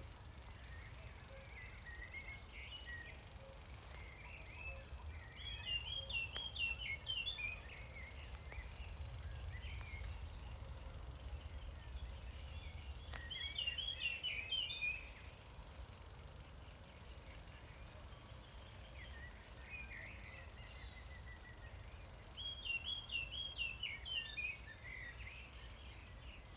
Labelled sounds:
Common Grasshopper Warbler (Locustella naevia)
- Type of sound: song